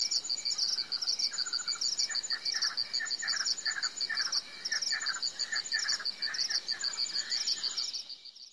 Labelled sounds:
Ahanta Spurfowl (Pternistis ahantensis)
- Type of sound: song
- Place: Forêt classée du Mont Tonkoui, Man, Montagnes District, Ivory Coast
- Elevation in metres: 1100
- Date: 2022-01-25 18:30